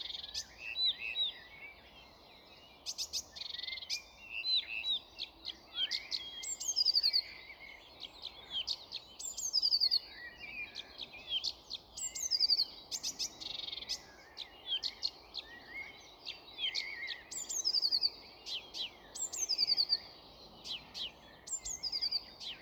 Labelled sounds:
Blyth's Reed Warbler (Acrocephalus dumetorum)
- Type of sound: song